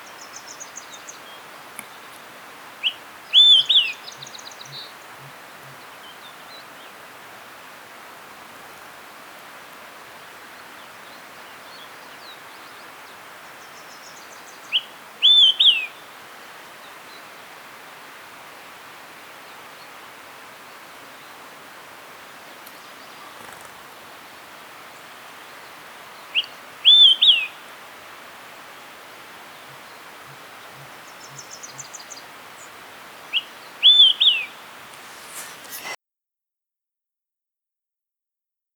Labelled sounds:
Olive-sided Flycatcher (Contopus cooperi)
- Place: High Trail near Agnew Meadow, Madera County, California, United States
- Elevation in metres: 2700
- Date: 2021-06-18 10:00